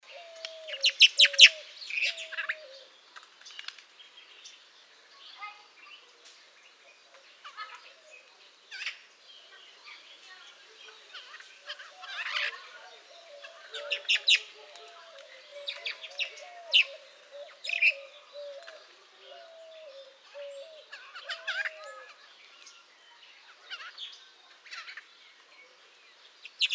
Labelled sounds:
White-fronted Amazon (Amazona albifrons)
- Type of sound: call
- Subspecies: saltuensis
- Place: Alamos, Sonora, Mexico
- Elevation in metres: 300
- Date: 2016-03-20 16:21
- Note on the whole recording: about 15 birds, mostly calling in short-distance flight from one part of a fruiting tree to another, also often rather conversational calling; some quiet stretches between good parts, some urban noise intermittently